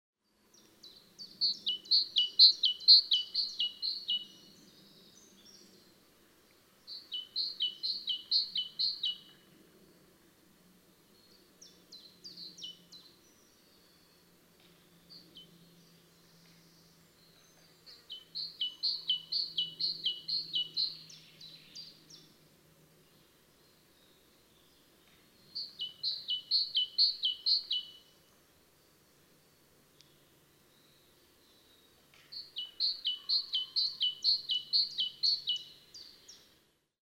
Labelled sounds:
Great Tit (Parus major)
- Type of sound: song
- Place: Zemst, Vlaams-Brabant, Vlaanderen, Belgium
- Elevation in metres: 10
- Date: 2019-03-22 14:10